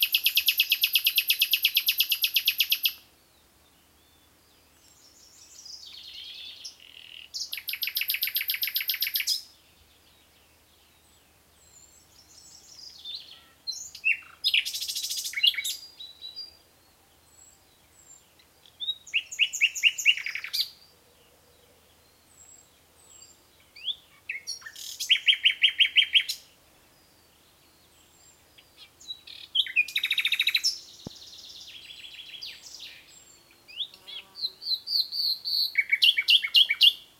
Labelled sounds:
Common Nightingale (Luscinia megarhynchos)
- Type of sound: song